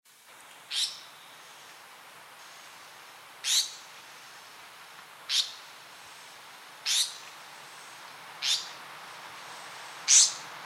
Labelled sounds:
Black-cheeked Gnateater (Conopophaga melanops)
- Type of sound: call
- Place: Estação Ecológica de Murici, Murici, Alagoas, Brazil
- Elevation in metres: 600
- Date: 2017-11-03 15:00